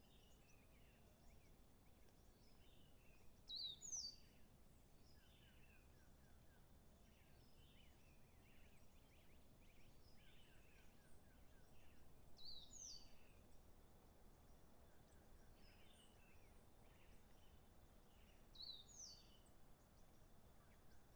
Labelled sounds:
Bolivian Brushfinch (Atlapetes rufinucha)
- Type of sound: call